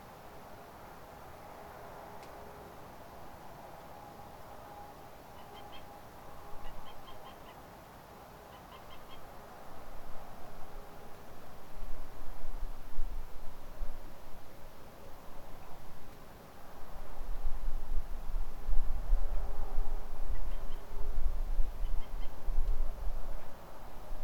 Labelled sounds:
Common Moorhen (Gallinula chloropus)
- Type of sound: nocturnal flight call